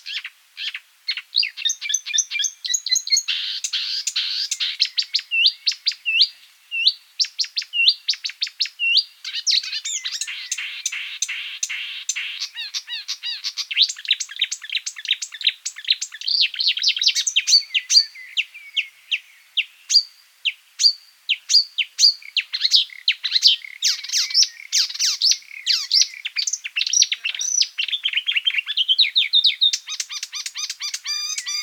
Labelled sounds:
Marsh Warbler (Acrocephalus palustris)
- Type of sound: song